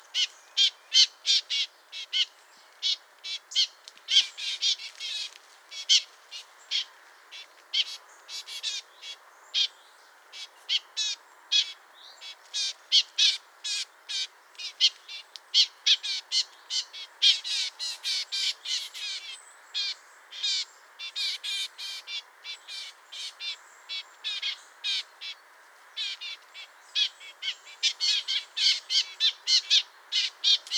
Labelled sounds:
Eurasian Reed Warbler (Acrocephalus scirpaceus)
- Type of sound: begging call, call
- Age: juvenile
- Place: Les Bréviaires, Yvelines, Île-de-France, France
- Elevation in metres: 170
- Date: 2019-08-03 06:30